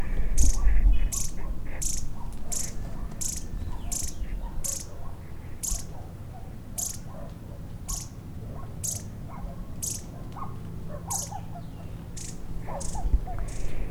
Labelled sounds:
Coppery-bellied Puffleg (Eriocnemis cupreoventris)
- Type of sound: call
- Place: Guasca, Cundinamarca. Reserva Biológica Encenillo, Colombia
- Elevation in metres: 3000
- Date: 2016-01-06 09:30